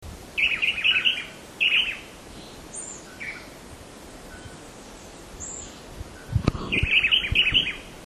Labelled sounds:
Blue Manakin (Chiroxiphia caudata)
- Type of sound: song
- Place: Reserva Volta Velha, Itapoá, SC, Brazil
- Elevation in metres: 20
- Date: 2006-12-18 14:57